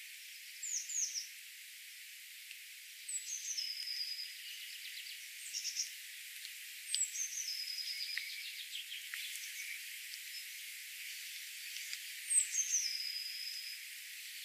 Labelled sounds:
Eurasian Blue Tit (Cyanistes caeruleus)